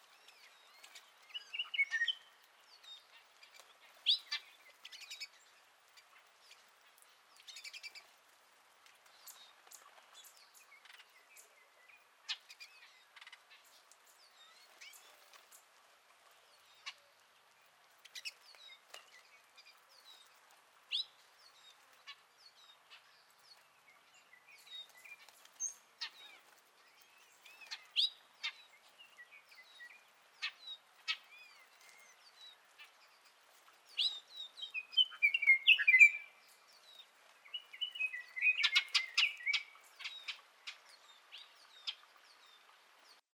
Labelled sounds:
Scott's Oriole (Icterus parisorum)